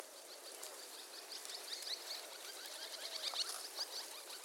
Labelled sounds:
Scissor-tailed Kite (Chelictinia riocourii)
- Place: Ndiedieng (near Kaolack), Kaolack, Kaolack Region, Senegal
- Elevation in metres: 0
- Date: 2023-02-07 08:00